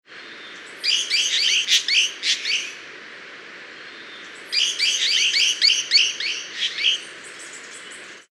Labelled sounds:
Azure-hooded Jay (Cyanolyca cucullata)
- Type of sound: call
- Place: Tapantí NP, Cartago, Costa Rica
- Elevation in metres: 1250
- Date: 2010-03-16 08:20
- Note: (Background: Common Bush Tanager)